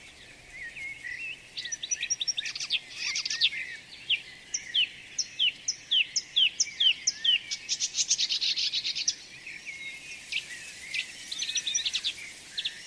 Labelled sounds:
Marsh Warbler (Acrocephalus palustris)